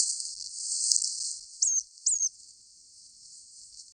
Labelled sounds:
Red-throated Pipit (Anthus cervinus)
- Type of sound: flight call
- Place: Varano Borghi, Provincia di Varese, Lombardia, Italy
- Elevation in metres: 240
- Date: 2017-04-28 15:00
- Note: 2 birds together, flushing from an open meadow field